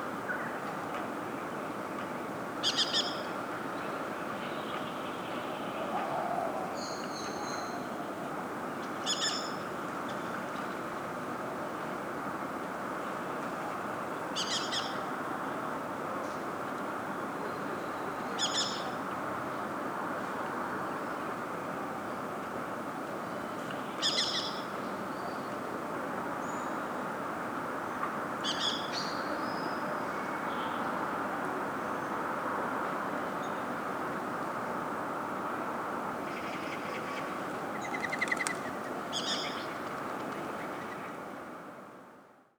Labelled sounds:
Dusky Thrush (Turdus eunomus)
- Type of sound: call